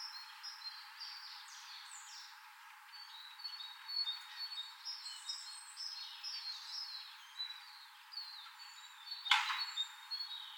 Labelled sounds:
Great Tit (Parus major)
- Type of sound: call